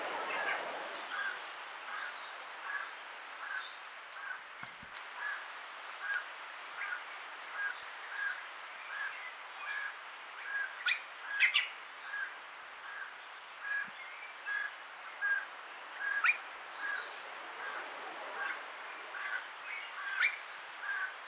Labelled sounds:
Tropical Parula (Setophaga pitiayumi)
- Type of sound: song
- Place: Finca La Garantía, Vereda Brisas del Tonce, Chameza, Casanare, Colombia
- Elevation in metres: 1500
- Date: 2015-04-10 07:00
- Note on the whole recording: ID accurancy: 90%. Habitat: low montane second growth forest. Distance to mic: 20 m. Tascam DR-100MKII Reference: 150410_0041